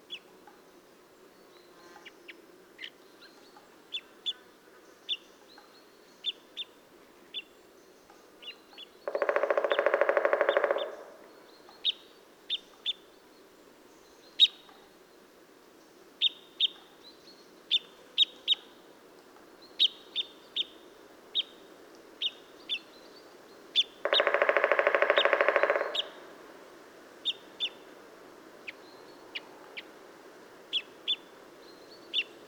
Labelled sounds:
Parrot Crossbill (Loxia pytyopsittacus)
- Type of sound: call